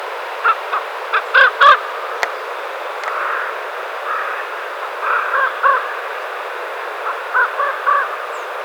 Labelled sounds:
Northern Raven (Corvus corax)
- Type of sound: call
- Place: Baikal Ringing Station, Tankhoy, Irkutsk, Russian Federation
- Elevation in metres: 440
- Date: 2018-05-22 07:45